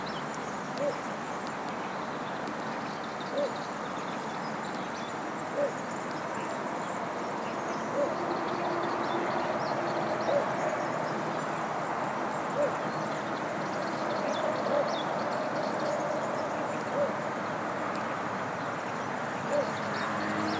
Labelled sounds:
Little Bittern (Ixobrychus minutus)
- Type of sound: song
- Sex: male
- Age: adult
- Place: Vallès Oriental (near Granollers), Barcelona, Catalunya, Spain
- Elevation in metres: 100
- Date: 2020-05-12 09:30